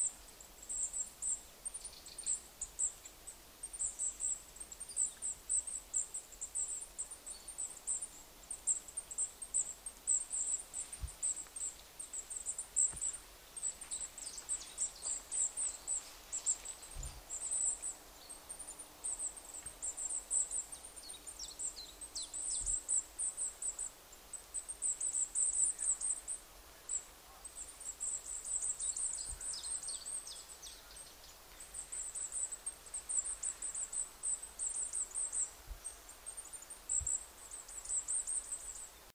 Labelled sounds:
Common Firecrest (Regulus ignicapilla)
- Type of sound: call